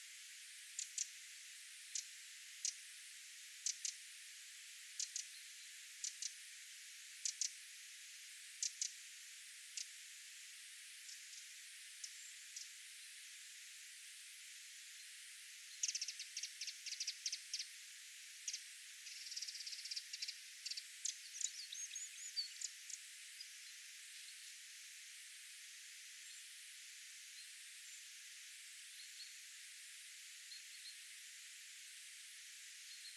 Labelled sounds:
Eurasian Wren (Troglodytes troglodytes)
- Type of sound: call, song
- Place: Augsburg, Siebentischwald, Siebenbrunner Quellflur (north), Germany
- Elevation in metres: 500
- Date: 2012-12-25